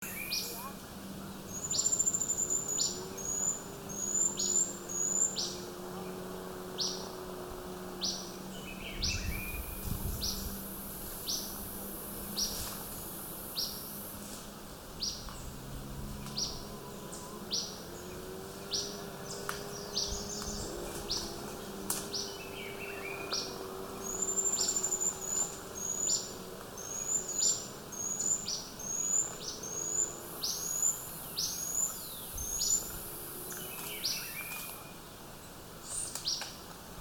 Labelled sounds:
Moustached Puffbird (Malacoptila mystacalis)
- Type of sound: song
- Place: Laguna Pedro Palo, Cundinamarca, Colombia
- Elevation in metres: 2050
- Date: 2010-01-20 09:30